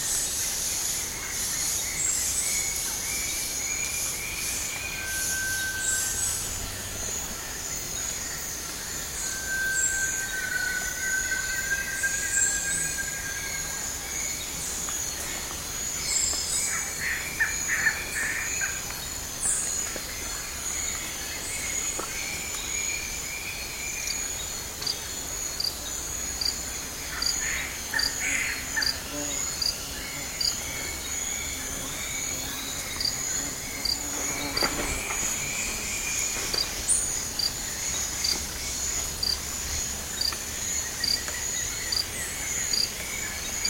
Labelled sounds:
Variegated Tinamou (Crypturellus variegatus)
- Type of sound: song
- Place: Moju, Para, Brazil
- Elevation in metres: 40
- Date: 2013-09-28 06:30
- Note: in selectively-logged primary forest